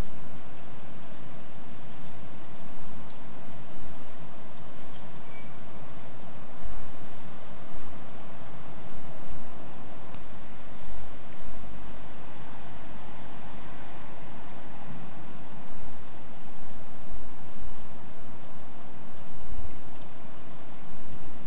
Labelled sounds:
Tawny Owl (Strix aluco)